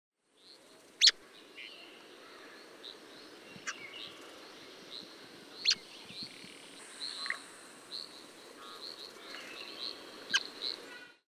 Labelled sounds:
Blue Swallow (Hirundo atrocaerulea)
- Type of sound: call
- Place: Plains around Chelinda, Nyika NP, Malawi
- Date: 2017-12-09 15:30
- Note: Calls of a pair in flight